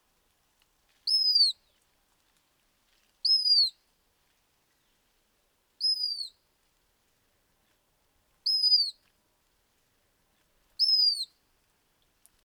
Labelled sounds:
Mouse-colored Thistletail (Asthenes griseomurina)
- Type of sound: call